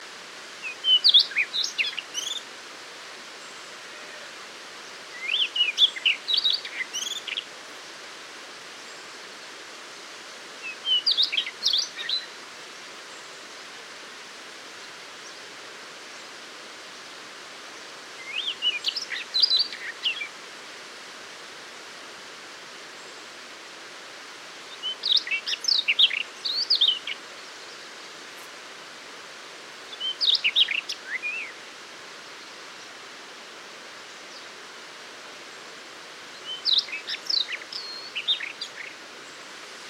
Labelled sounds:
Siberian Rubythroat (Calliope calliope)
- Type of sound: song
- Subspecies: beicki
- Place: Huzhu Mountains, Qinghai, China
- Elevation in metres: 2600
- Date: 2016-06-17 08:30